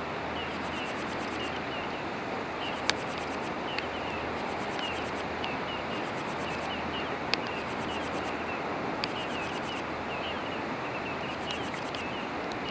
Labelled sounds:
Ruddy Turnstone (Arenaria interpres)